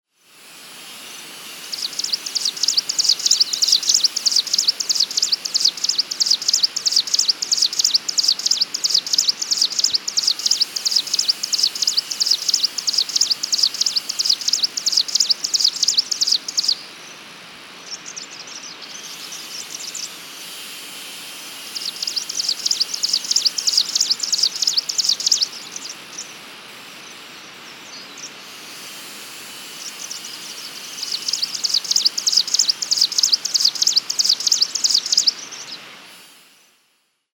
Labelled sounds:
Himalayan Prinia (Prinia crinigera)
- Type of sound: song
- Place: Nu River Gorge, Yunnan Sheng, China
- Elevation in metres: 750
- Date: 2008-05-22 10:25
- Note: Habitat: adjacent to gallery forest along the river. Mapped location is approximate. Some filtering applied to mitigate background noise